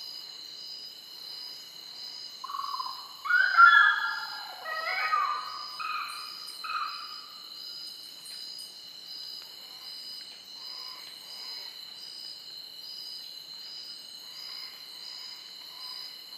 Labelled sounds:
Orange-footed Scrubfowl (Megapodius reinwardt)
- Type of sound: song